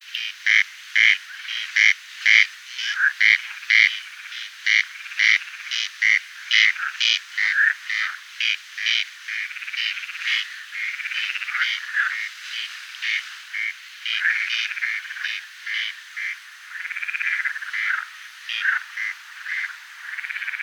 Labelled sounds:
Corn Crake (Crex crex)
- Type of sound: song
- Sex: male
- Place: Mouzay, Meuse, Grand Est, France
- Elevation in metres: 170
- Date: 2016-07-01 23:30